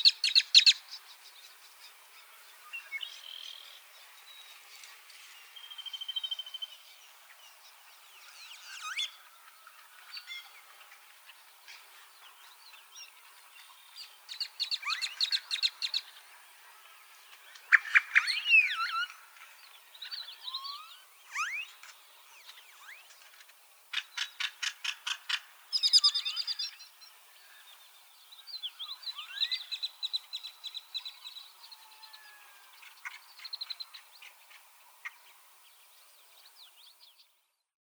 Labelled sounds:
Great-tailed Grackle (Quiscalus mexicanus)
- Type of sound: song